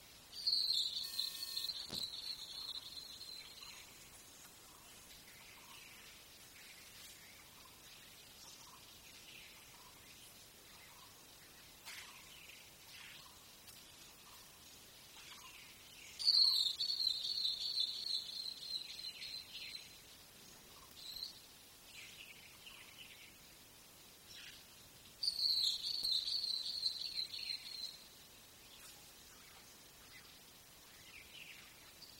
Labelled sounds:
Long-tailed Broadbill (Psarisomus dalhousiae)
- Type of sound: song
- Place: Fraser's Hill, Pahang, Malaysia
- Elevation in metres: 1200
- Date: 2015-03-16 13:30